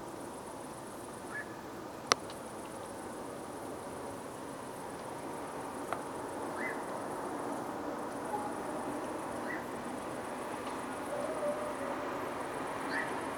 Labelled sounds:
Black-crowned Night Heron (Nycticorax nycticorax)
- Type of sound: nocturnal flight call